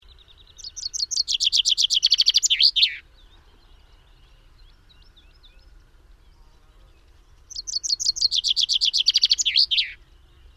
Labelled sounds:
Common Chaffinch (Fringilla coelebs)
- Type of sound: song
- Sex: male
- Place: Les Garrigues (near Juncosa), Lleida, Catalunya, Spain
- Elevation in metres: 700
- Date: 2015-05-03 09:16